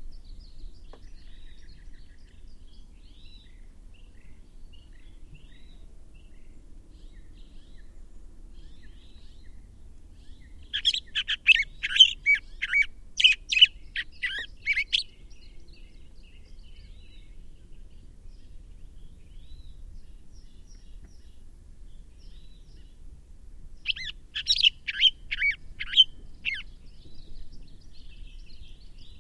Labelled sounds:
Curve-billed Thrasher (Toxostoma curvirostre)